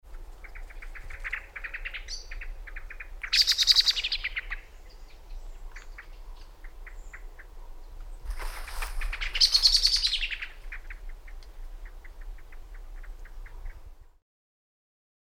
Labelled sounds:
Common Blackbird (Turdus merula)
- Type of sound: alarm call
- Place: Gmina Dzierzgowo, Mława County, mazowieckie, Poland
- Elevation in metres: 150
- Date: 2018-10-28 08:00